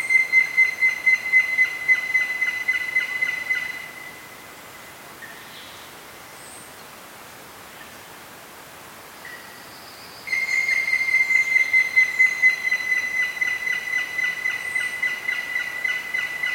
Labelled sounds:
Grey-headed Woodpecker (Picus canus)